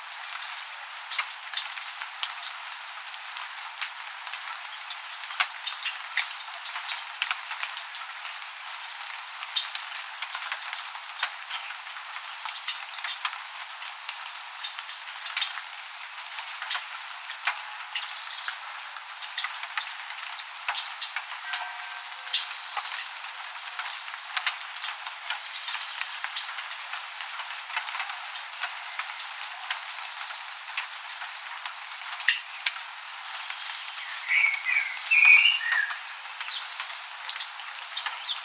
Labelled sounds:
Common Blackbird (Turdus merula)
- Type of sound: song